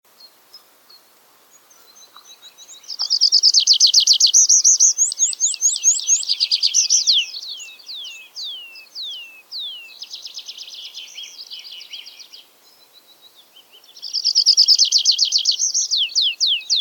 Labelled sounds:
Tree Pipit (Anthus trivialis)
- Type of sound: song
- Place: Tessenderlo Heggenbossenweg (near Tessenderlo), Limburg, Vlaanderen, Belgium
- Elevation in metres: 20
- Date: 2017-04-22 09:40